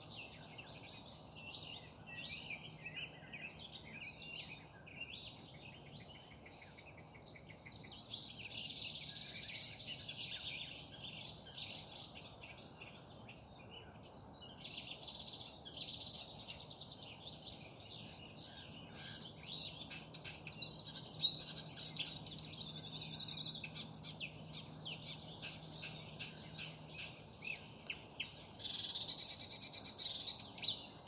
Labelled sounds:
Marsh Warbler (Acrocephalus palustris)
- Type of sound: song